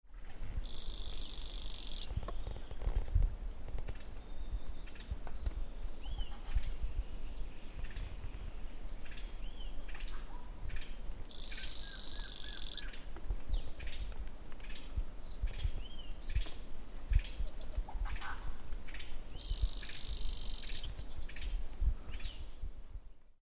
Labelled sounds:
Spotted Barbtail (Premnoplex brunnescens)
- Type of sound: song?
- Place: Capiri, Marcapata, Cusco, Peru
- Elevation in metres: 1900
- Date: 2008-06-04 07:20